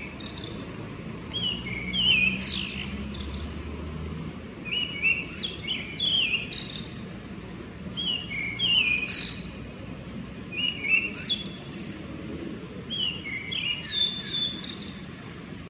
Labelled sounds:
Great Thrush (Turdus fuscater)
- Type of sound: song